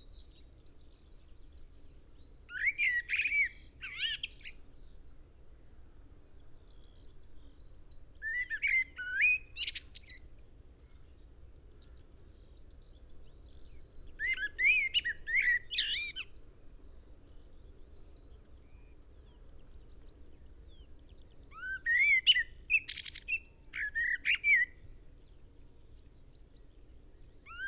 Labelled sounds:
Common Blackbird (Turdus merula)
- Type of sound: song